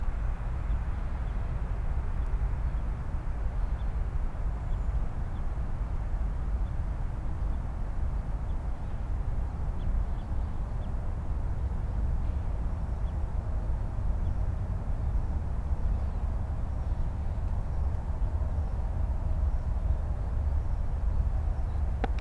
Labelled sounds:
Parrot Crossbill (Loxia pytyopsittacus)
- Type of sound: flight call
- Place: Dahme-Spreewald (near Heidesee), Brandenburg, Germany
- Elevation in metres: 40
- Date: 2022-10-14 10:46
- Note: migration south